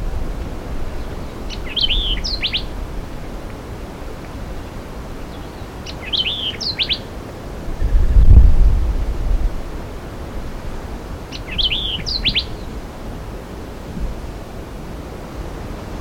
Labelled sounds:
White-eyed Vireo (Vireo griseus)
- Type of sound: song